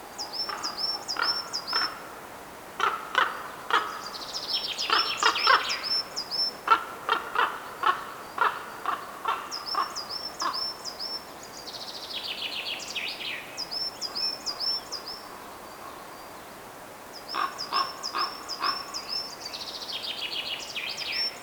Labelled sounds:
Northern Raven (Corvus corax)
- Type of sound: call, flight call
- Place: Bellefontaine, Jura, Bourgogne-Franche-Comté, France
- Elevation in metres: 1100
- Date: 2021-04-23 07:00